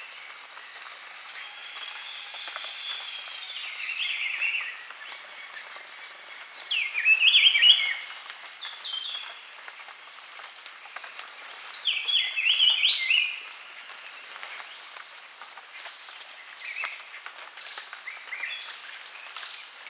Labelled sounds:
Brown-cheeked Fulvetta (Alcippe poioicephala)
- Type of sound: song